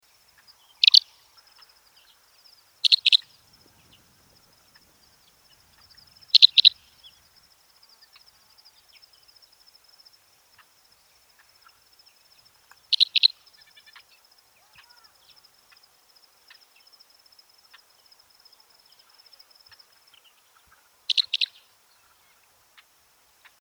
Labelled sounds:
Blanford's Lark (Calandrella blanfordi)
- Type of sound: call
- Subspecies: erlangeri
- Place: Jemma Plateau, Oromia, Ethiopia
- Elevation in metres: 2700
- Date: 2015-12-07